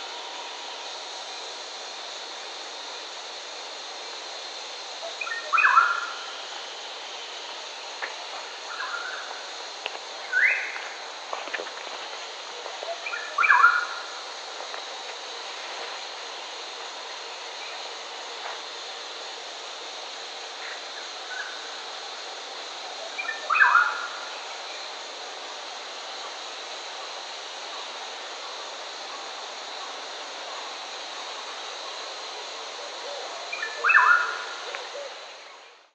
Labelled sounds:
Green-headed Oriole (Oriolus chlorocephalus)
- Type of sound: song